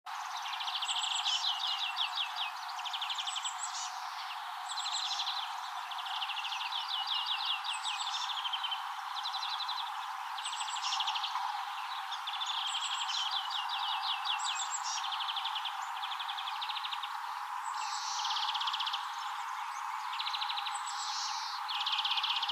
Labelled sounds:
Eurasian Blue Tit (Cyanistes caeruleus)
- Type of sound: call
- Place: parque del alamillo, sevilla, andalucía, Spain
- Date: 2015-03-14
- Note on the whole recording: Blue-tit songscape. Urban park with natural vegetation and two lagoons. Songscape de herrerillo común acompañado de otras varias especies. Un gran parque periurbano con vegetación autóptona y dos lagunas